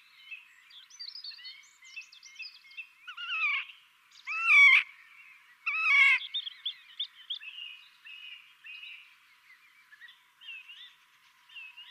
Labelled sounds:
Horned Grebe (Podiceps auritus)
- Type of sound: song